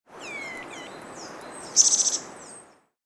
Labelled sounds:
Taiwan Barwing (Actinodura morrisoniana)
- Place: Yushan National Park, Taiwan
- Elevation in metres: 3200
- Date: 2010-07-01 08:00